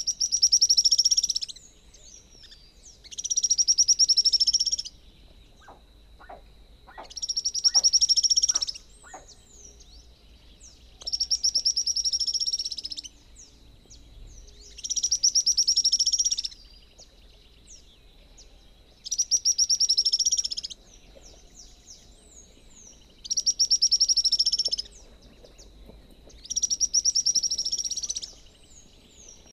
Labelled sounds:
Stripe-crowned Spinetail (Cranioleuca pyrrhophia)
- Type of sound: song